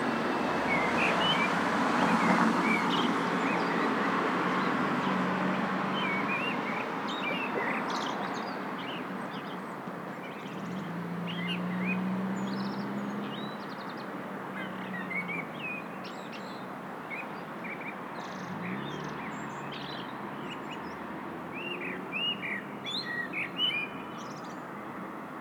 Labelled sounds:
Common Blackbird (Turdus merula)